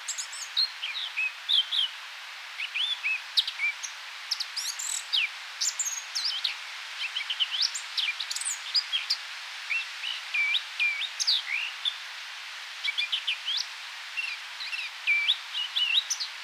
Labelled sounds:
Eurasian Blackcap (Sylvia atricapilla)
- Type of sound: song